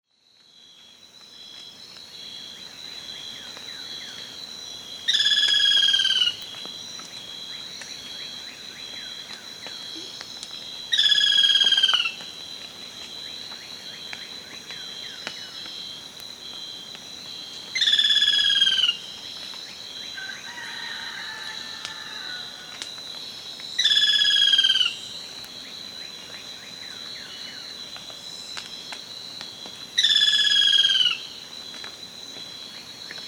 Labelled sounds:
Chestnut-crowned Foliage-gleaner (Automolus rufipileatus)
- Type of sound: song
- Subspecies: consobrinus
- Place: Pastaza: Canelos, Ecuador
- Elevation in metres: 500
- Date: 1996-09-20 05:55